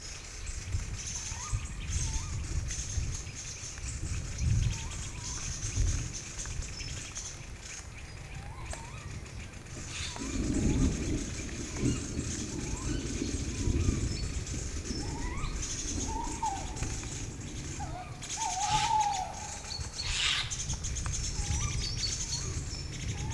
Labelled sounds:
Tawny Owl (Strix aluco)
- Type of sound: song